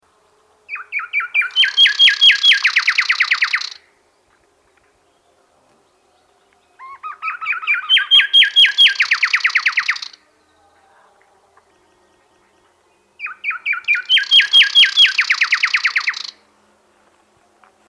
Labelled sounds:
Abyssinian Catbird (Sylvia galinieri)
- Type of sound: song
- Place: Dinsho, Bale Mnts, Ethiopia
- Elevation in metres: 3200
- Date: 2015-12-13